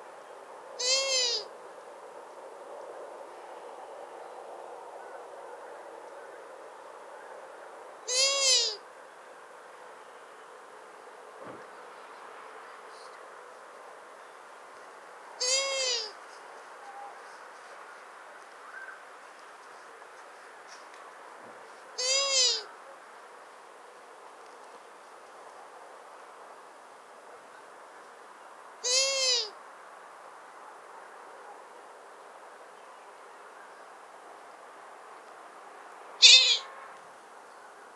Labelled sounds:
Long-eared Owl (Asio otus)
- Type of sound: call